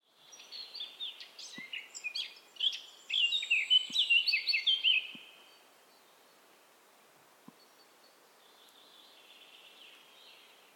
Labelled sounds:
Eurasian Blackcap (Sylvia atricapilla)
- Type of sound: song
- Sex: male
- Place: Noteć Forest, Greater Poland Voivodeship, Poland
- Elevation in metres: 70
- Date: 2022-06-15 13:10